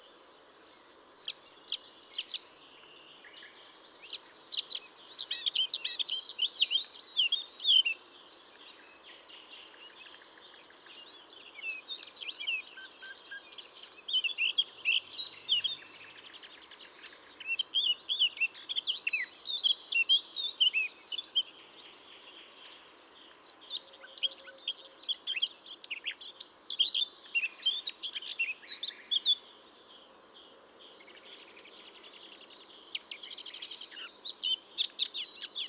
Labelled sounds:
Eurasian Blackcap (Sylvia atricapilla)
- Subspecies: atricapilla